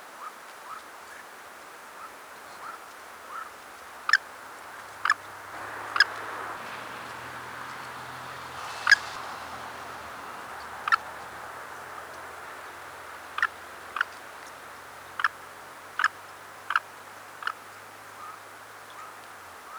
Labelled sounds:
Andean Goose (Chloephaga melanoptera)